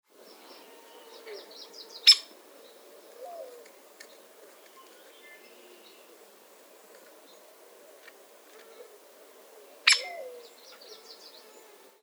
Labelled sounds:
Hairy Woodpecker (Leuconotopicus villosus)
- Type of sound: call
- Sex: female
- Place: Réserve nationale de faune du lac Saint-François, Le Haut-Saint-Laurent, Québec, Canada
- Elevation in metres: 50
- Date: 2016-06-18 17:19
- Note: Habitat: shrubland, young mixed forest, freshwater marsh, freshwater lake